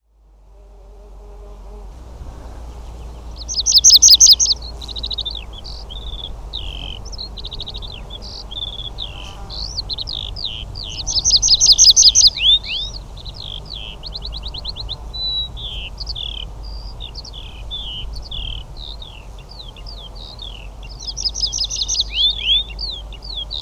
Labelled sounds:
Tree Pipit (Anthus trivialis)
- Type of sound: song
- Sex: male
- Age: adult
- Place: Collio, Provincia di Brescia, Lombardia, Italy
- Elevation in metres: 1800
- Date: 2021-06-13 14:40
- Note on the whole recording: Song emitted from the top of a small Larch